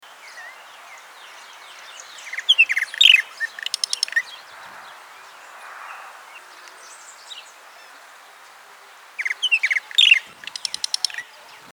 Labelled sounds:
Purple Martin (Progne subis)
- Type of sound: flight call, song
- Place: Corpus Christi, Nueces County, Texas, United States
- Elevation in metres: 10
- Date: 2014-04-27 14:03
- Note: A male Purple Martin singing at a martin house